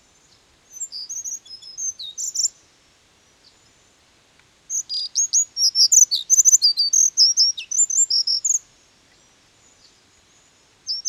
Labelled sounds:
Plumbeous Water Redstart (Phoenicurus fuliginosus)
- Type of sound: song